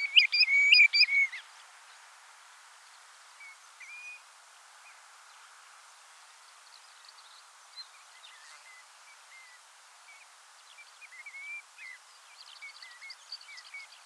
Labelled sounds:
European Golden Plover (Pluvialis apricaria)
- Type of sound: flight call